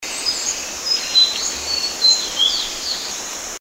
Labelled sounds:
White-throated Fantail (Rhipidura albicollis)
- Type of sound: song
- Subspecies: albicollis
- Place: Tingtibi, Zhemgang, Bhutan
- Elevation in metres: 550
- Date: 2012-11-12 11:30